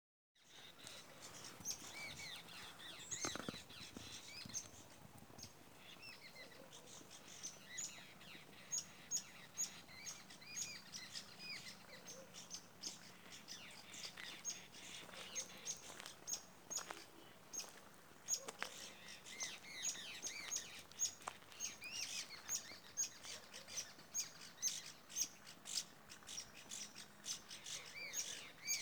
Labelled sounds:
Streaked Laughingthrush (Trochalopteron lineatum)
- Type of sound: call
- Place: Gandabandaurf Baijkot, Uttarkashi, Uttarakhand, India
- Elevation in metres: 1300
- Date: 2018-12-02 11:30